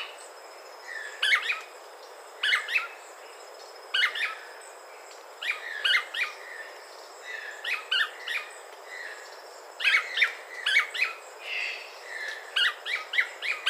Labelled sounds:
Blue Manakin (Chiroxiphia caudata)